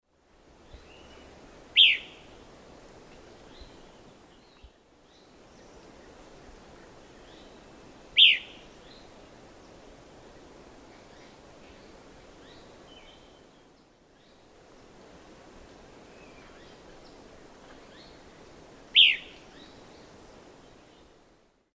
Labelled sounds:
White-crested Elaenia (Elaenia albiceps)
- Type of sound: call
- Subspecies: griseigularis
- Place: Napo: 'Cabañas San Isidro', 1-2 km SW Cosanga, Ecuador
- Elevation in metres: 2050
- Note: Moore et al. 2013: Bird Sounds of Ecuador DVD Each interval shortened 7s